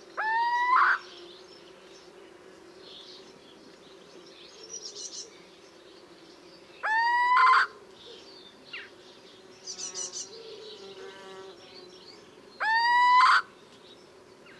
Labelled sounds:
Little Owl (Athene noctua)
- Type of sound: song